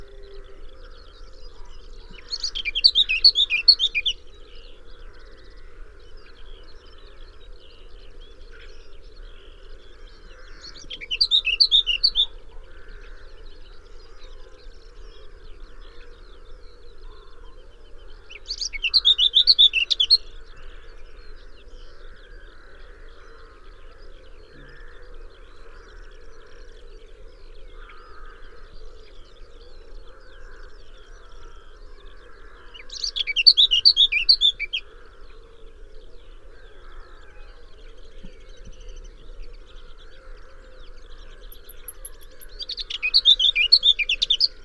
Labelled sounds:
Lesser Whitethroat (Curruca curruca)
- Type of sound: song
- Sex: male
- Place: Ryedale District (near Helperthorpe), North Yorkshire, England, United Kingdom
- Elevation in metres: 80
- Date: 2009-05-17 05:32